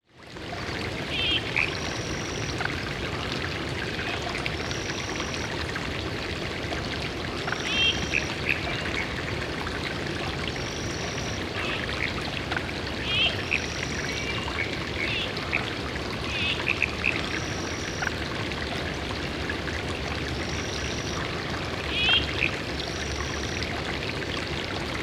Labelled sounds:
Barrington Tops Frog (Ranoidea barringtonensis)
- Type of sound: advertisement call
- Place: Nightcap National Park (near Nightcap), New South Wales, Australia
- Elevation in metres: 460
- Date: 2015-10-16 21:30